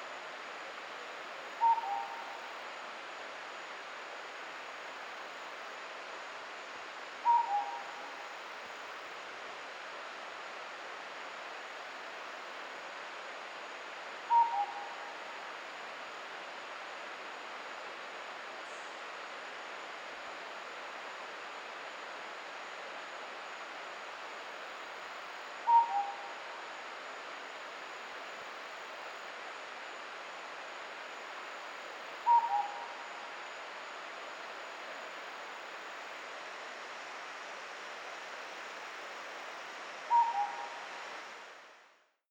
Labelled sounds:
Sulawesi Cuckoo (Cuculus crassirostris)
- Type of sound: song